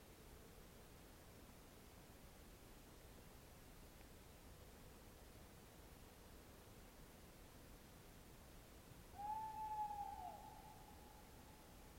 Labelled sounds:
Tawny Owl (Strix aluco)
- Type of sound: song